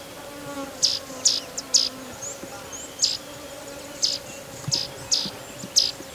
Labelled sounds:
Cardinal Quelea (Quelea cardinalis)
- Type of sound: call, song
- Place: Lambwe West (near Homa Bay), Lambwe, Homa Bay County, Kenya
- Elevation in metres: 1200
- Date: 2023-06-03 07:00